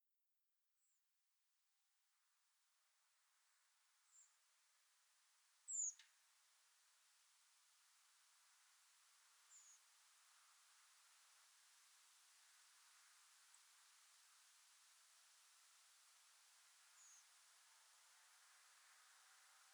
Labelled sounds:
Redwing (Turdus iliacus)
- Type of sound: flight call
- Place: Arnhem, Arnhem, Gelderland, Netherlands
- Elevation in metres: 10
- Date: 2017-10-26 01:20